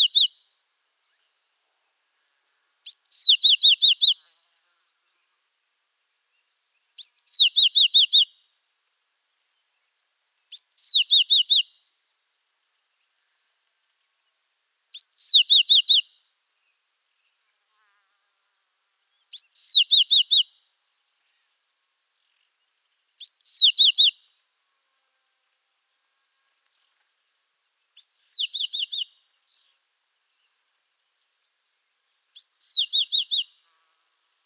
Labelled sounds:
Bewick's Wren (Thryomanes bewickii)
- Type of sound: song